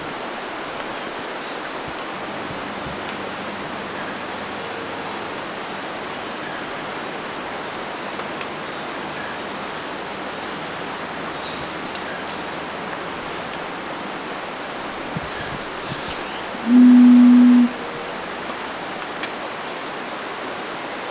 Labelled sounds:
Long-wattled Umbrellabird (Cephalopterus penduliger)
- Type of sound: display